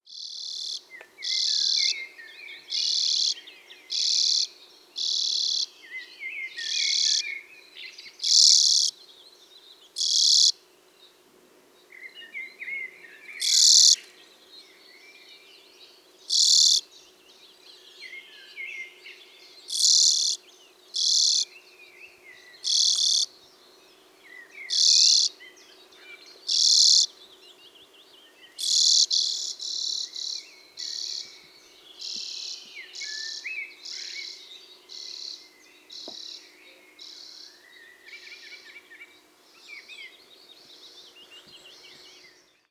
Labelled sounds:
Common Redpoll (Acanthis flammea)
- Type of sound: song
- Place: Holm, Sømna, Nordland, Norway
- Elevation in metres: 20
- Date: 2021-06-05 21:00